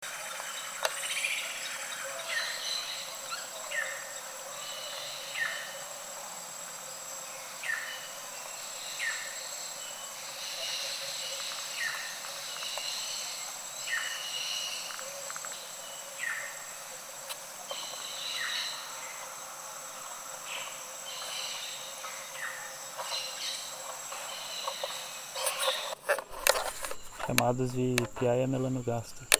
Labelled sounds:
Black-bellied Cuckoo (Piaya melanogaster)
- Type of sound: call
- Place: Purus River, Boca do Acre, State of Amazonas, Brazil
- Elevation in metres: 150
- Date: 2016-05-21 06:30
- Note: FCF01736 - Fonoteca Casa da Floresta